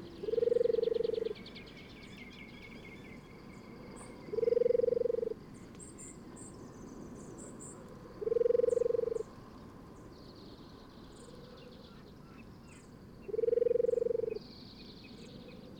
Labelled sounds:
Madagascar Hoopoe (Upupa marginata)
- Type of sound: song